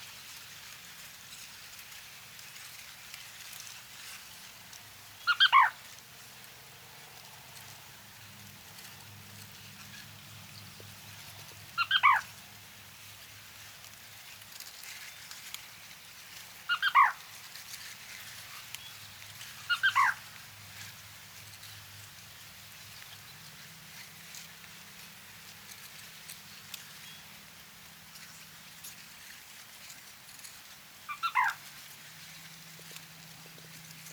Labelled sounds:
Black Rail (Laterallus jamaicensis)
- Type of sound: song